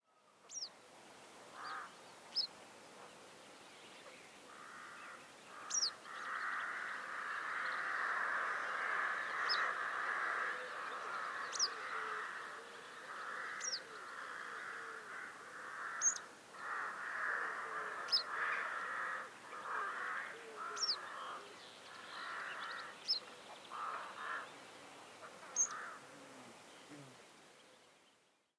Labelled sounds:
Western Yellow Wagtail (Motacilla flava)
- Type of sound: flight call
- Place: Gmina Goniądz (near Wroceń), Powiat moniecki, Podlaskie, Poland
- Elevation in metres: 120
- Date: 2021-07-15 04:30